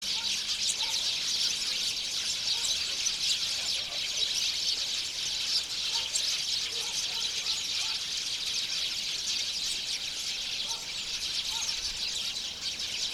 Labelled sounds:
Eurasian Tree Sparrow (Passer montanus)
- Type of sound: song
- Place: Cheboksary, gorod Cheboksary, Chuvashskaya Respublika, Russian Federation
- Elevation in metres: 70
- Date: 2014-03-01 14:30